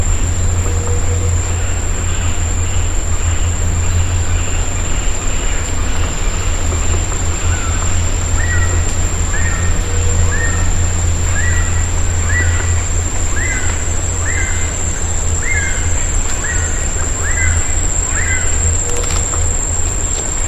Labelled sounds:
Grey-lined Hawk (Buteo nitidus)
- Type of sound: call
- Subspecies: nitidus
- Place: Bacia 81, Santarem, PA, Brazil
- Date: 2011-01-17